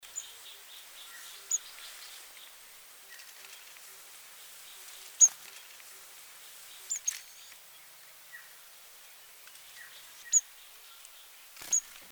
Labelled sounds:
Kandt's Waxbill (Estrilda kandti)
- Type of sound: call
- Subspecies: keniensis
- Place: Kirinyaga County, Kenya
- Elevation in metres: 2100
- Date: 2018-11-13 13:38